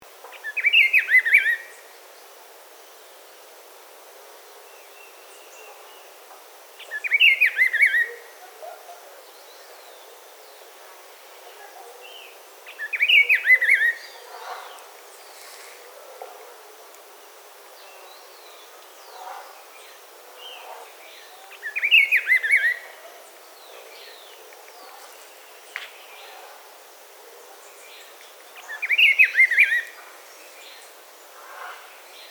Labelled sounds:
Black-billed Peppershrike (Cyclarhis nigrirostris)
- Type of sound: song
- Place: El 18, Valle del Cauca, Colombia
- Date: 2008-07-17 09:30